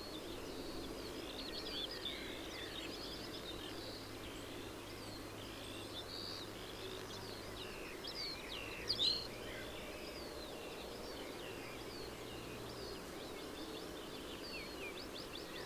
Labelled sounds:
Tawny Pipit (Anthus campestris)